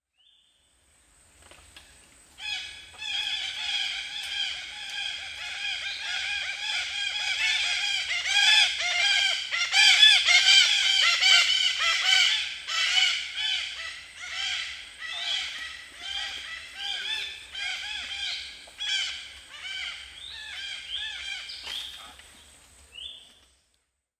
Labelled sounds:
Red-breasted Parakeet (Psittacula alexandri)
- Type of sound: flight call
- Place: Huai Kha Khaeng Wildlife Sanctuary, Amphoe Mae Poen, Chang Wat Nakhon Sawan, Thailand
- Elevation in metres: 220
- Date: 2014-12-07 16:30